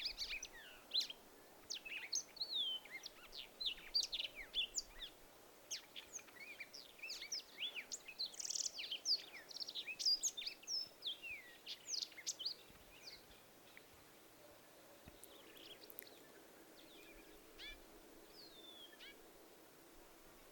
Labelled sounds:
Black-throated Canary (Crithagra atrogularis)
- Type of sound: song
- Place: Florisbad Quarternary Research Station, patch with karroid shrubs and thorn trees, Soutpan, Free State, South Africa
- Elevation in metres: 1300
- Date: 2023-09-22 13:30